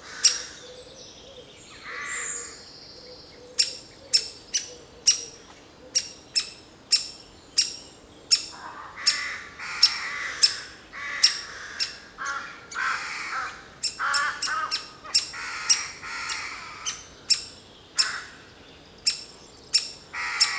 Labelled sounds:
Great Spotted Woodpecker (Dendrocopos major)